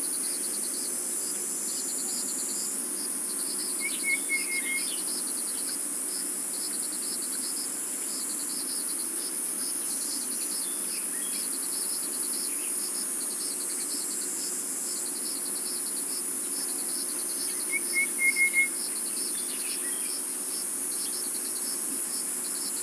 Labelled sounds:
Rufous-capped Babbler (Cyanoderma ruficeps)
- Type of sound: song